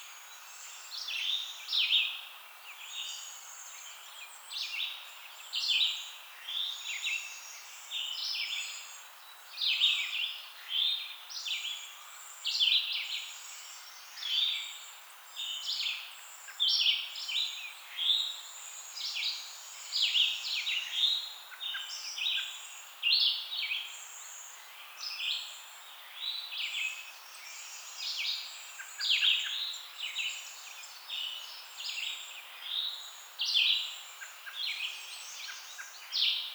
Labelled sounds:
Red-eyed Vireo (Vireo olivaceus)
- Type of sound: song